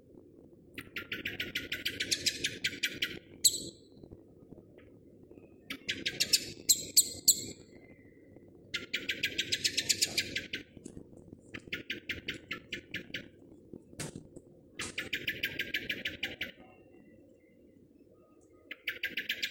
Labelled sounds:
Common Blackbird (Turdus merula)
- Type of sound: song